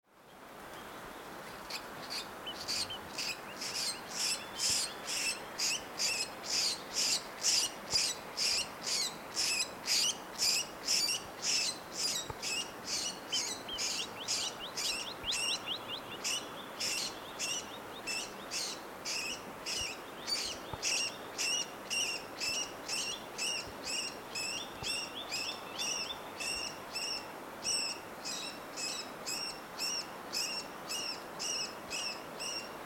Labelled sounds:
Spotted Sandpiper (Actitis macularius)
- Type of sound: alarm call
- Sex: female
- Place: Revelstoke, Columbia-Shuswap, British Columbia, Canada
- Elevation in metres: 440
- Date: 2016-06-01 08:30
- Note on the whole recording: Calls accompanied by injury display as bird flushes off nest. Continues until bird is at least 20m away